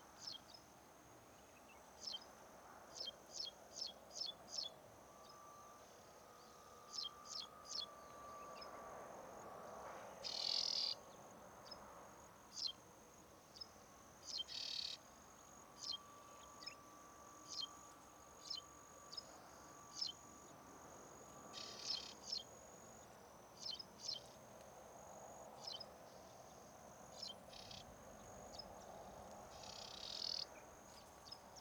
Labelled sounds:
Graceful Prinia (Prinia gracilis)